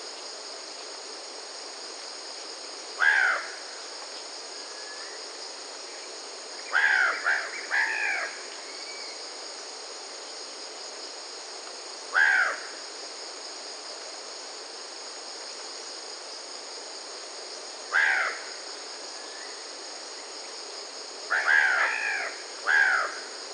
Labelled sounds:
Small Crow (Corvus samarensis)
- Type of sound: call